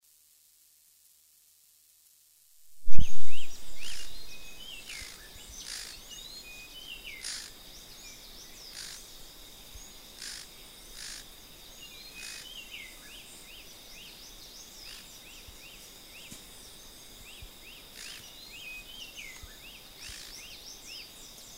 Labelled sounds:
White-headed Wren (Campylorhynchus albobrunneus)
- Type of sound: call
- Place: NP Tatama, Pueblo Rico. Risaralda department., Colombia
- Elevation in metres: 1450
- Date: 2010-04-11 8:00